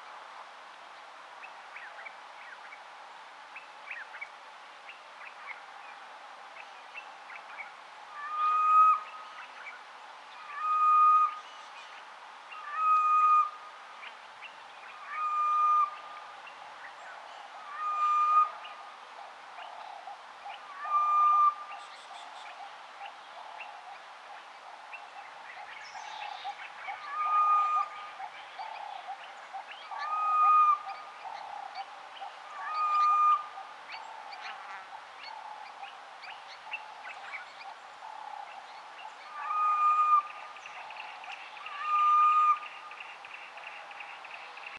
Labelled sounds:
Grey-headed Bushshrike (Malaconotus blanchoti)